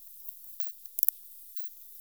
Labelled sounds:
Curve-tailed Plump Bush-cricket (Isophya camptoxypha)
- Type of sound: calling song
- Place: Mt Cindrel, clearing, 2013-07-11 loc.1, Romania
- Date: 2013-07-11 09:50